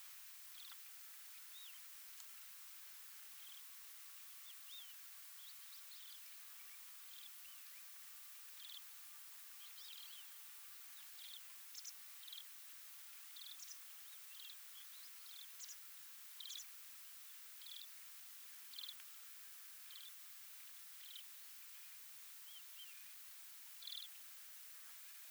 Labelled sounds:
Thick-billed Lark (Ramphocoris clotbey)
- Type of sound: flight call
- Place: Bir Anzerane road, Western Sahara, Morocco
- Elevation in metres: 60
- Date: 2024-01-05 10:30